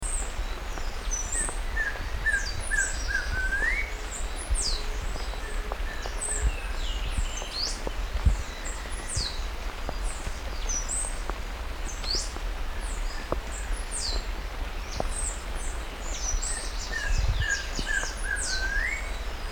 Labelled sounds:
Watkins's Antpitta (Grallaria watkinsi)
- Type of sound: song
- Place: El Limo, Loja, Ecuador
- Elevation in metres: 1000
- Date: 2005-04-18 07:00